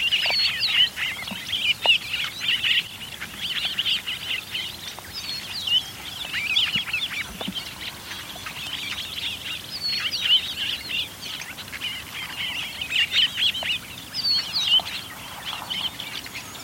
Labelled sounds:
Pied Starling (Lamprotornis bicolor)
- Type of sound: call